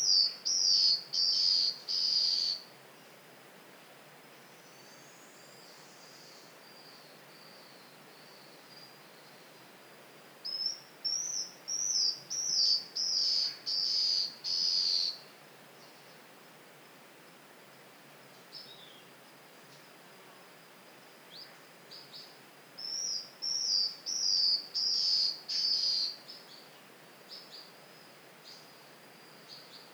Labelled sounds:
Scaled Antbird (Drymophila squamata)
- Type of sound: song